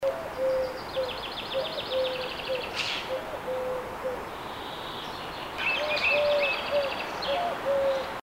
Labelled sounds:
Eurasian Collared Dove (Streptopelia decaocto)
- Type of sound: song
- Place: United Kingdom Bog Wood, Hopetoun House, Queensferry, West Lothian, Scotland, United Kingdom
- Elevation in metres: 40
- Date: 2013-05-12 17:30